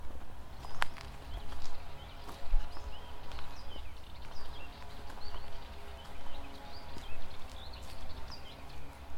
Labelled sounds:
Sardinian Warbler (Curruca melanocephala)
- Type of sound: call
- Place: Baix Camp (near Cambrils), Tarragona, Catalunya, Spain
- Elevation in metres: 0
- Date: 2020-06-01 10:00